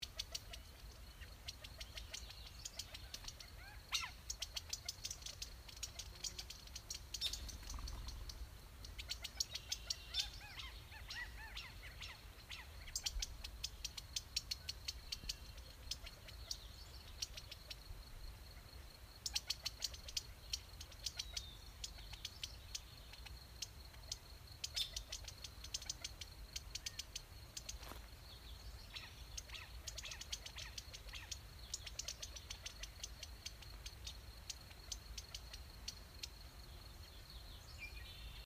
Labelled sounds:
California Quail (Callipepla californica)
- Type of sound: alarm call, call
- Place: Yerington, Lyon County, Nevada, United States
- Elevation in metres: 1400
- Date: 2016-06-08 08:30
- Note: Covey flushed by me and calling from within a nearby bush. Many young birds about half size of adults present. 10+ birds in total